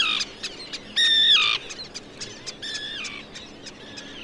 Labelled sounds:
Common Tern (Sterna hirundo)
- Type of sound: call
- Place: Plymouth Beach, Plymouth, Plymouth County, Massachusetts, United States
- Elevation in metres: 0
- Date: 2010-07-13